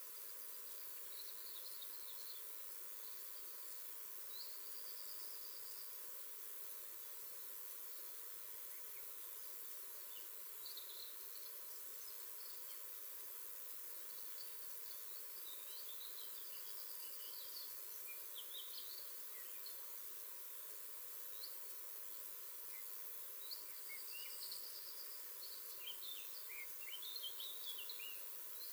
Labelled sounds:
Eurasian Blackcap (Sylvia atricapilla)
- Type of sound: song